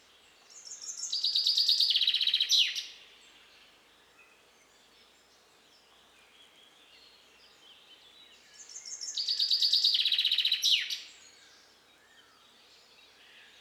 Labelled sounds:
Common Chaffinch (Fringilla coelebs)
- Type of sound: song